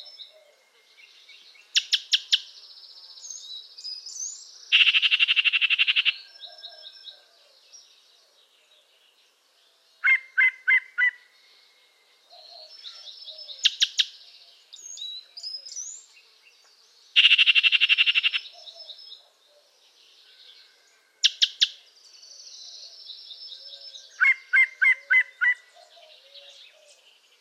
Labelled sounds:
Yellow-breasted Chat (Icteria virens)
- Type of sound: song